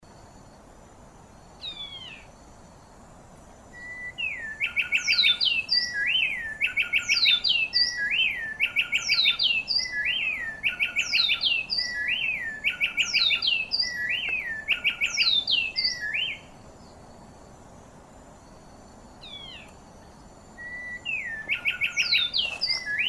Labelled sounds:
Coraya Wren (Pheugopedius coraya)
- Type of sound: song
- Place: Finca El Danubio, Morelia (Caquetá), Colombia
- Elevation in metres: 400
- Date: 2020-10-17 09:30